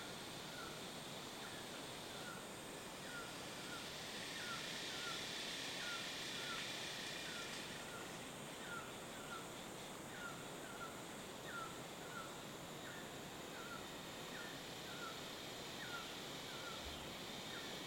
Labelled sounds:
Yellow-throated Toucan (Ramphastos ambiguus)
- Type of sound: song